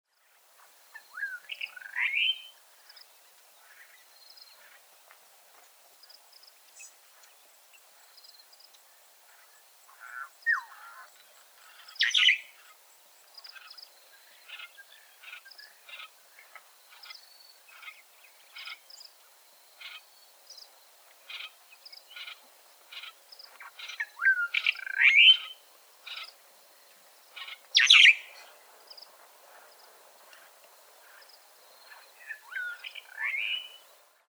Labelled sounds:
Rüppell's Starling (Lamprotornis purpuroptera)
- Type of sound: call
- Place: East part of Queen Elizabeth National Park, Uganda
- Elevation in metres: 950
- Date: 2015-03-03 07:26